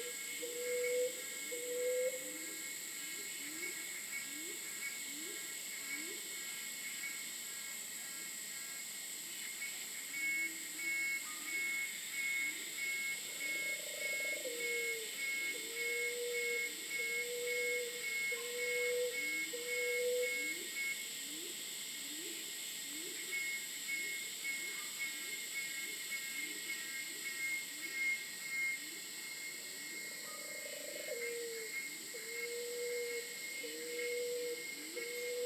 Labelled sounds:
Pacific Emerald Dove (Chalcophaps longirostris)
- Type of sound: song